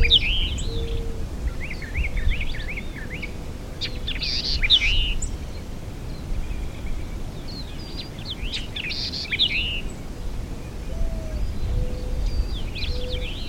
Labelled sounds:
White-eyed Vireo (Vireo griseus)
- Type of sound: song